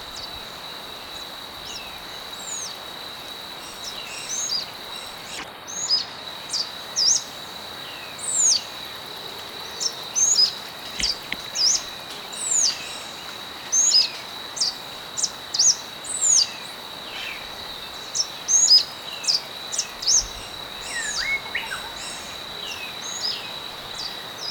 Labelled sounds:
White-naped Brushfinch (Atlapetes albinucha)
- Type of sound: dawn song